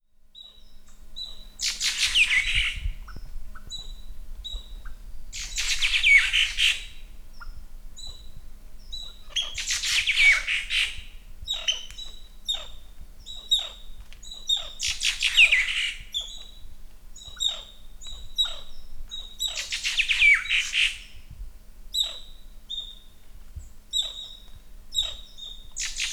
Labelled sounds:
Malia (Malia grata)
- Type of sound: call
- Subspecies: stresemanni
- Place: Sulawesi, Lore Lindu, upper Anaso Trail, Poso, Indonesia
- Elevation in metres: 2200
- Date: 2014-11-03 17:30
- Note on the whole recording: A small group of Malia (with Sulawesi Thrush seen in the flock too). Sulawesi Dwarf Squirrel is also alarm calling on the track; recording taken at dusk